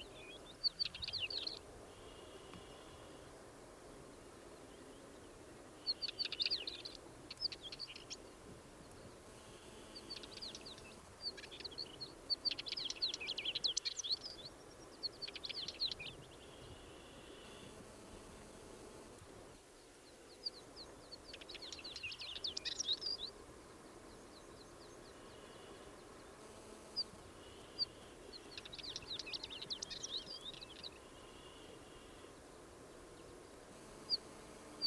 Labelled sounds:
Northern Wheatear (Oenanthe oenanthe)
- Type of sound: song